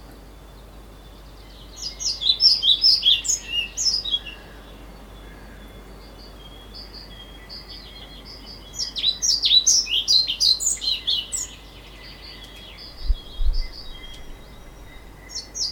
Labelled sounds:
European Pied Flycatcher (Ficedula hypoleuca)
- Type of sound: song